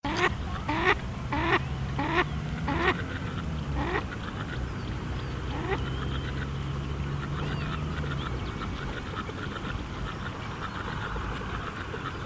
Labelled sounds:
Cape Shoveler (Spatula smithii)
- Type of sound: call
- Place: East London (near Zwelitsha), Amatole, Eastern Cape, South Africa
- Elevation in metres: 340
- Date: 2015-08-19 10:00
- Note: Bird seen calling in a group of shovelers on a sewage pan